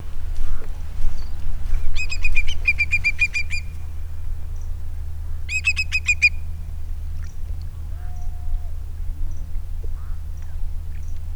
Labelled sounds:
Eurasian Whimbrel (Numenius phaeopus)
- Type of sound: call
- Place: Antsiranana Urban, Antsiranana Province, Madagascar
- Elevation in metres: 0
- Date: 2021-02-25 11:20